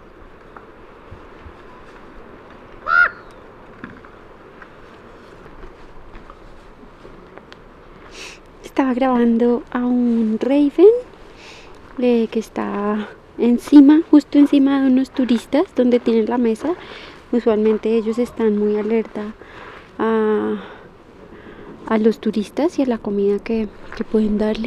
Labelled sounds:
Northern Raven (Corvus corax)
- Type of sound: call